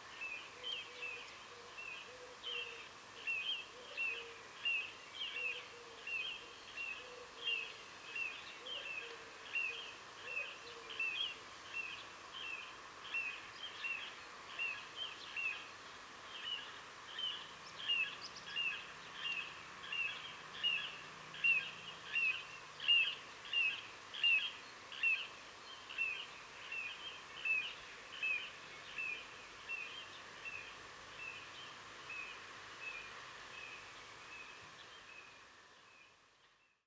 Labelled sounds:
Little Ringed Plover (Charadrius dubius)
- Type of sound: song